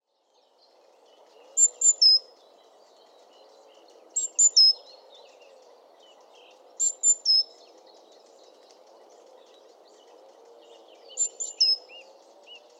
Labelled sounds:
Great Tit (Parus major)
- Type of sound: song
- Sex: male
- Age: adult
- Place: Veiga da Cruz, Brañas de Laíño, Dodro, A Coruña, Galicia, Spain
- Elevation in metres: 0
- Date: 2024-04-26 12:00
- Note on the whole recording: SNR 52 dB